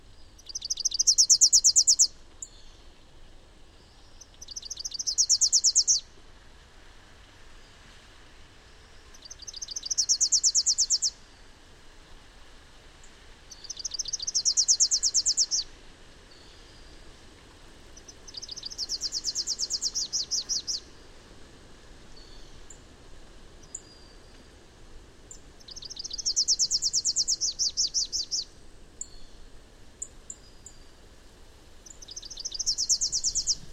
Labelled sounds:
Rufous-capped Warbler (Basileuterus rufifrons)
- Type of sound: song
- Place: Rancho Isla, Papantla, Veracruz, Mexico
- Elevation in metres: 180
- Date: 2017-01-22 12:00